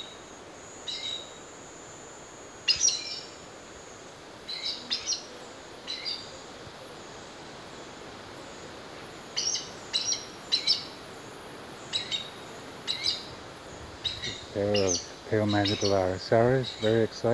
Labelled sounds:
Pale-mandibled Aracari (Pteroglossus erythropygius)
- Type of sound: call